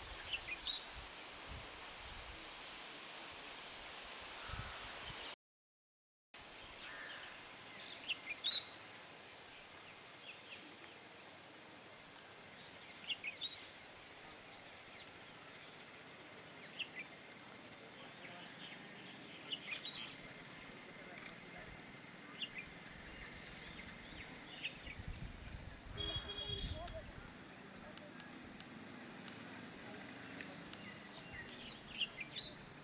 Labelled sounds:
Small Minivet (Pericrocotus cinnamomeus)